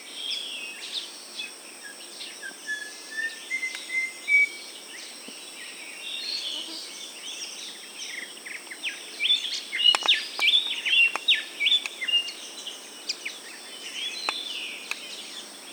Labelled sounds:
Cinnamon-tailed Fantail (Rhipidura fuscorufa)